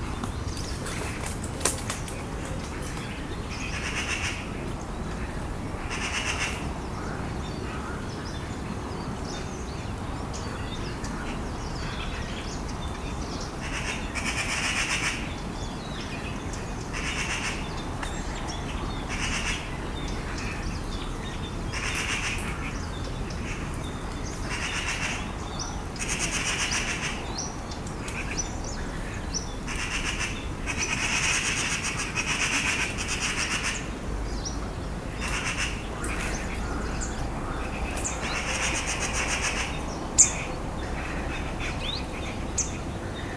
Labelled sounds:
Eurasian Magpie (Pica pica)
- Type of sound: call